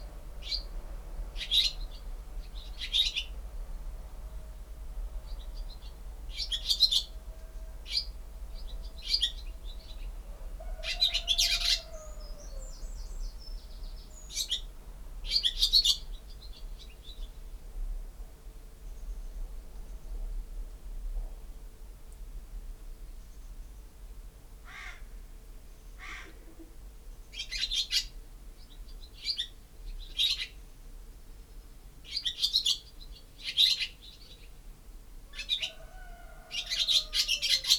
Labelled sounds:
Barn Swallow (Hirundo rustica)
- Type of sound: call